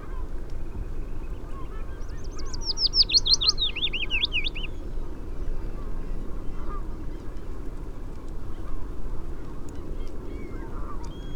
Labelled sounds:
Willow Warbler (Phylloscopus trochilus)
- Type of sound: song